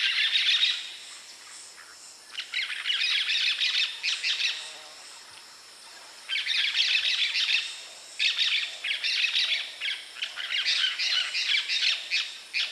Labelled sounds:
Cobalt-winged Parakeet (Brotogeris cyanoptera)
- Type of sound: perched chorus